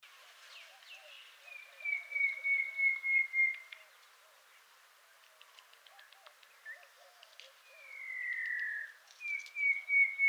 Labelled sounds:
Montezuma Quail (Cyrtonyx montezumae)
- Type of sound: duet
- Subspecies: mearnsi
- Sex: female, male
- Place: Portal, Arizona, United States
- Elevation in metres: 1400
- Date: 2015-06-01 07:28
- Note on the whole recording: functionally, seems like song rather than call, and to be arranged as "duet" or at least as a song and a response; second recording of these individuals, of which there were at least four, and a growing element of interaction between the pairs